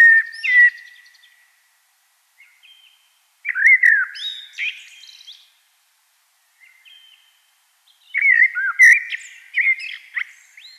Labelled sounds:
Common Blackbird (Turdus merula)
- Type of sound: song